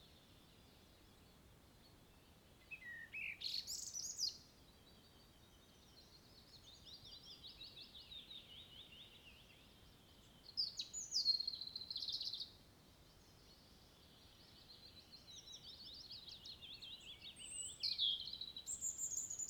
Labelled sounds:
European Robin (Erithacus rubecula)
- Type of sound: song